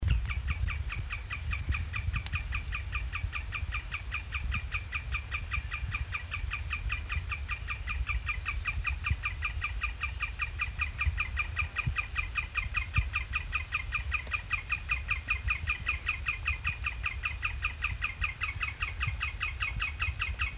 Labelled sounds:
El Oro Tapaculo (Scytalopus robbinsi)
- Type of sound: song
- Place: Cañar: near Tomebamba, Huigra-El Triunfo road, Ecuador
- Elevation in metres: 968
- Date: 2015-03-08 11:14
- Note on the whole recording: A 30% northward range extension, but probably the northern limit